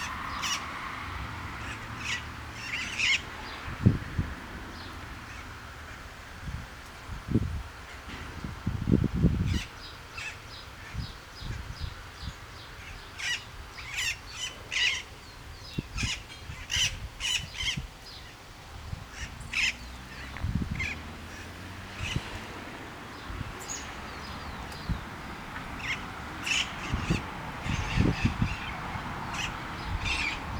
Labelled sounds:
Slender-billed Parakeet (Enicognathus leptorhynchus)